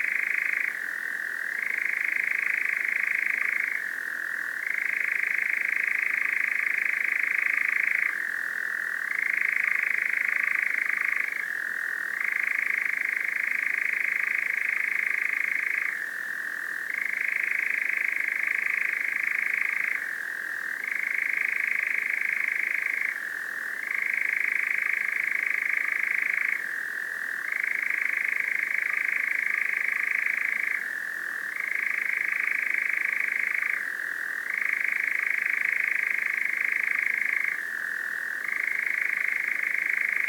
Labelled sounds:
European Nightjar (Caprimulgus europaeus)
- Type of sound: song